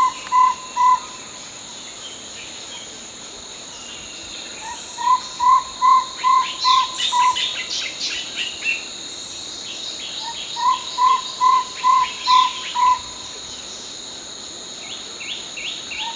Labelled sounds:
Chestnut-backed Owlet (Glaucidium castanotum)
- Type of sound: song